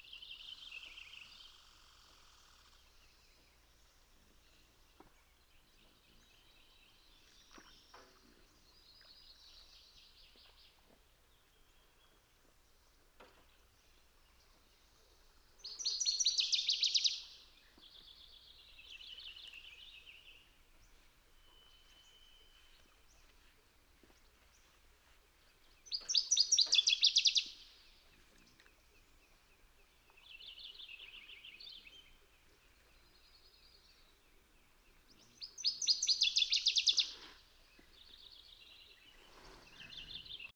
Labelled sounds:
Northern Waterthrush (Parkesia noveboracensis)
- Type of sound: song